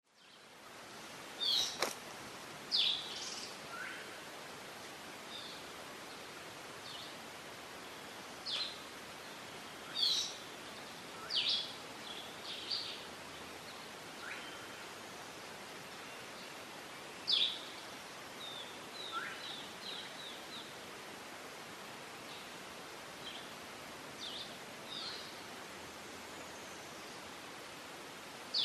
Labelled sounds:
Chivi Vireo (Vireo chivi)
- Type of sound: call
- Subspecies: griseobarbatus
- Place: Reserva Natural La Ceiba (Zapotillo - Loja) Balsa Real, Ecuador
- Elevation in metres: 360
- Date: 2015-03-01 10:00